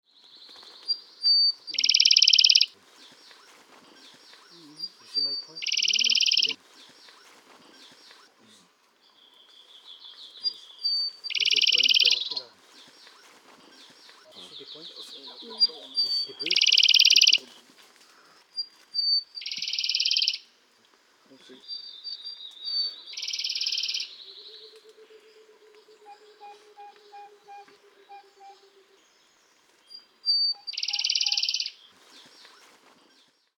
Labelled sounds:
Brown Emutail (Bradypterus brunneus)
- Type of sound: song
- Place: Ranomafana trail, Ranomafana NP, Fianarantsoa Prov., Madagascar
- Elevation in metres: 1000
- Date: 2015-11-02 07:30